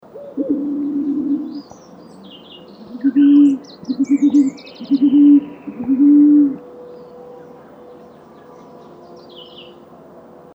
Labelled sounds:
African Olive Pigeon (Columba arquatrix)
- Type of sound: song
- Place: Harenna Forest, Bale Mnts, Ethiopia
- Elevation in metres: 2400
- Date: 2015-12-16